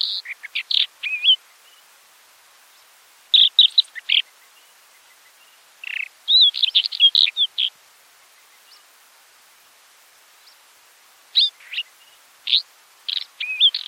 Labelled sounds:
Capped Wheatear (Oenanthe pileata)
- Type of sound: song